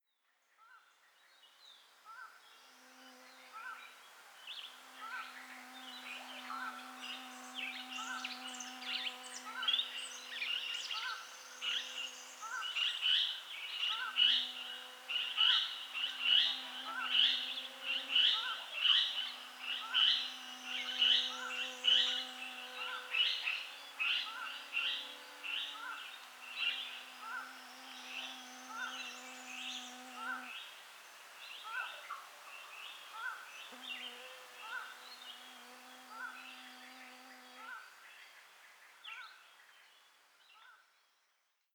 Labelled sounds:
Barred Parakeet (Bolborhynchus lineola)
- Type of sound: flight call
- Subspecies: tigrinus
- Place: Finca La Garantía, Vereda Brisas del Tonce, Chameza, Casanare, Colombia
- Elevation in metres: 1800
- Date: 2015-04-08 09:55